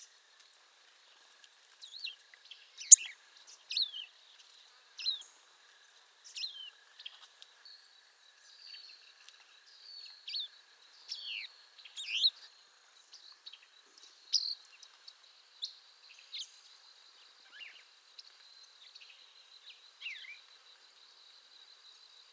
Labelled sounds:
Plumbeous Vireo (Vireo plumbeus)
- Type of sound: song